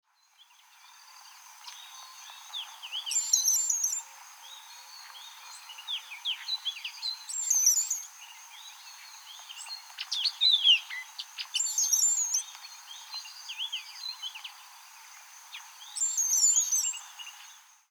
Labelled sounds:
Northern Black Flycatcher (Melaenornis edolioides)
- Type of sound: song
- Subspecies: lugubris
- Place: Gwassi Hills (eastern foothills), Nyanza, Kenya
- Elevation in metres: 1300
- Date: 2017-03-26 07:30